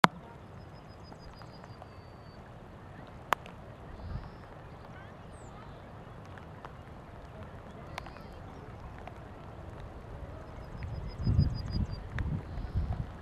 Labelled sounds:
Yellowhammer (Emberiza citrinella)
- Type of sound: song
- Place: Zalishchyts'kyi district, Ternopil's'ka oblast, Ukraine
- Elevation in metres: 240
- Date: 2018-06-17 17:30